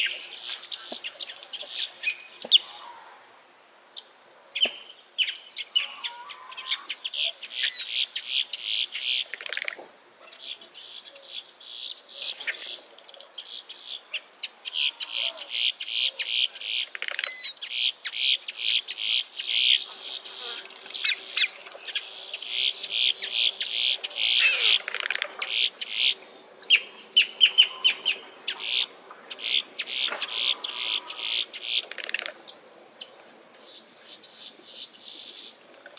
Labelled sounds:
Boat-tailed Grackle (Quiscalus major)
- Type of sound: call
- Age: adult
- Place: Joe Overstreet Rd, Lake Kissimmee, Osceola County, Florida, United States
- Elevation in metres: 20
- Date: 2020-02-05 16:30
- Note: Multiple birds in tree at edge of lake